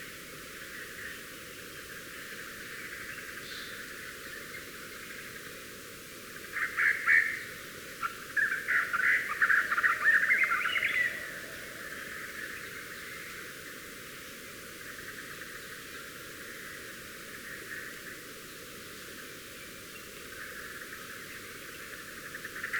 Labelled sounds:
Little Greenbul (Eurillas virens)